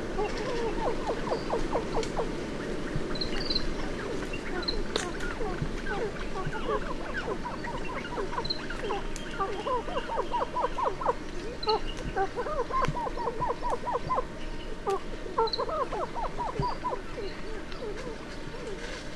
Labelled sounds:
Arabian Partridge (Alectoris melanocephala)
- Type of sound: call